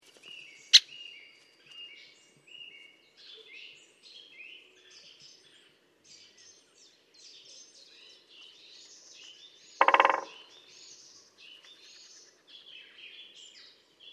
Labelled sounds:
Great Spotted Woodpecker (Dendrocopos major)
- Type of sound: call, drumming
- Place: Bialowieza, Poland
- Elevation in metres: 160
- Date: 2012-04-27